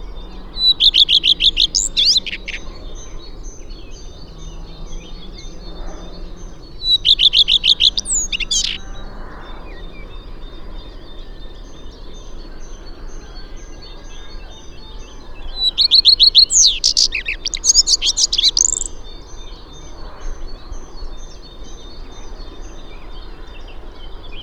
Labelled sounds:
Common Redstart (Phoenicurus phoenicurus)
- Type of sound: song